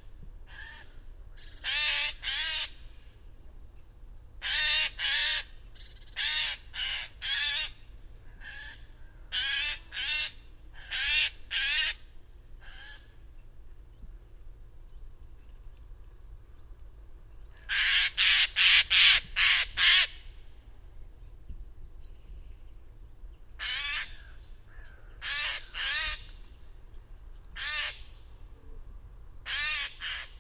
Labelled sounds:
Eurasian Jay (Garrulus glandarius)
- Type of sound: call